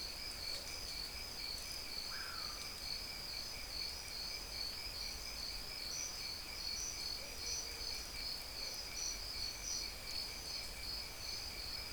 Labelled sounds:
Ocellated Poorwill (Nyctiphrynus ocellatus)
- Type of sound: song